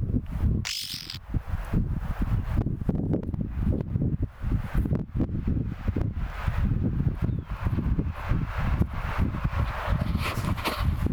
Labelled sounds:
Gurney's Sugarbird (Promerops gurneyi)
- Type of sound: alarm call